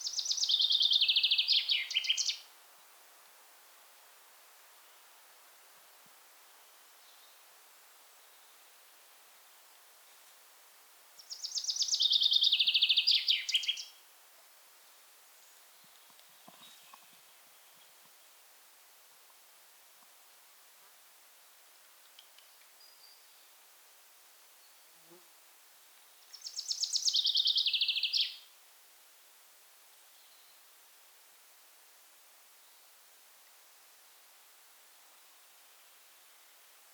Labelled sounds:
Common Chaffinch (Fringilla coelebs)
- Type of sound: song